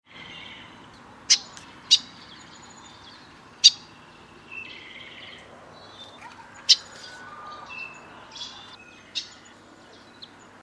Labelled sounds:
Streaked Fantail (Rhipidura verreauxi)
- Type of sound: call
- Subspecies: spilodera
- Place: Lifou, New Caledonia, France
- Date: 2009-06-28